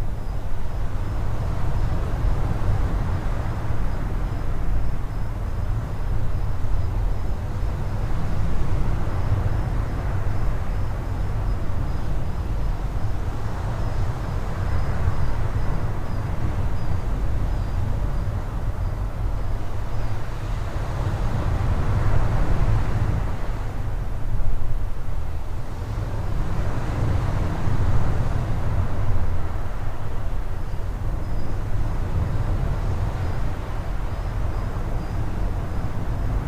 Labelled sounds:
White-rumped Swift (Apus caffer)